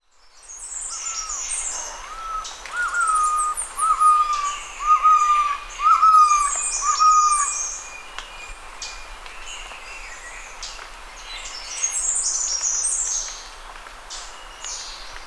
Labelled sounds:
Golden-headed Quetzal (Pharomachrus auriceps)
- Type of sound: song
- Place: Napo: 'Cabañas San Isidro', 1-2 km SW Cosanga, Ecuador
- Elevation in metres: 2100
- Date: 2024-03-09 08:53